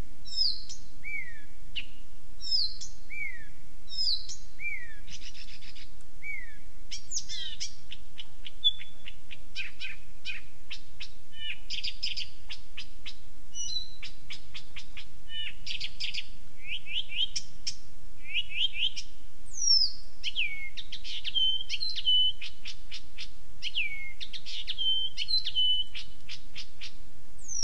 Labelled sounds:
Blyth's Reed Warbler (Acrocephalus dumetorum)
- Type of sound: song